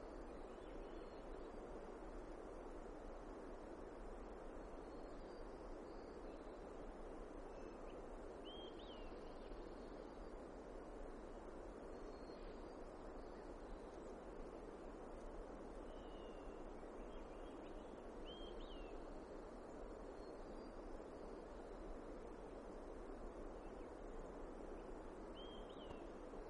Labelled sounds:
Olive-sided Flycatcher (Contopus cooperi)
- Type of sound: song